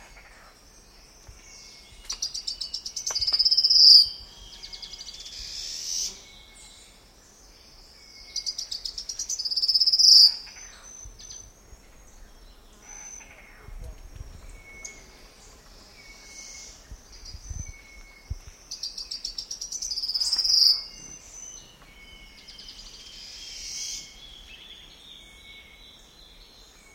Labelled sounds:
Roraiman Warbler (Myiothlypis roraimae)
- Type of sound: song
- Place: La Escalera, Bolívar, Venezuela
- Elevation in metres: 1400
- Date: 2015-02-01 00:00
- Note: RORAIMAN WARBLER